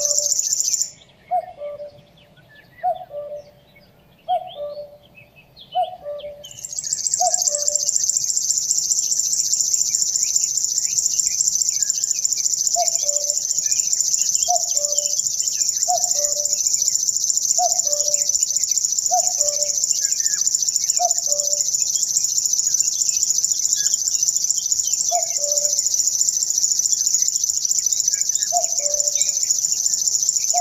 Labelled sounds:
River Warbler (Locustella fluviatilis)
- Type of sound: song